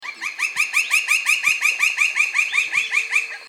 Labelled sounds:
Lineated Woodpecker (Dryocopus lineatus)
- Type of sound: call
- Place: Village 10km north of Oventeni, Ucayali Region, Peru
- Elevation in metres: 1100
- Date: 2013-09-29 07:09
- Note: ID by Dan Lane